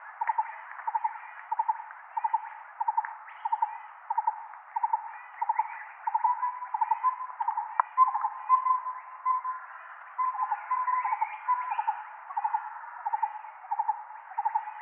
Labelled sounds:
Green-eared Barbet (Psilopogon faiostrictus)
- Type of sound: song
- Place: Tambon Hin Tung, Amphoe Mueang Nakhon Nayok, Chang Wat Nakhon Nayok, Thailand
- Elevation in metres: 750
- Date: 2017-01-19 18:00